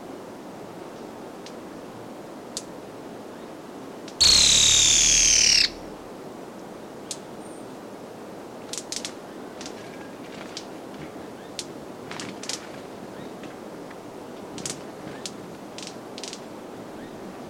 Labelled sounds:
Rufous-headed Pygmy Tyrant (Pseudotriccus ruficeps)
- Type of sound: song